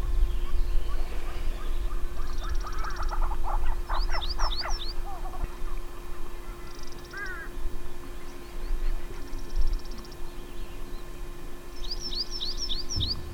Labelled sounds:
Tibetan Snowcock (Tetraogallus tibetanus)
- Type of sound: song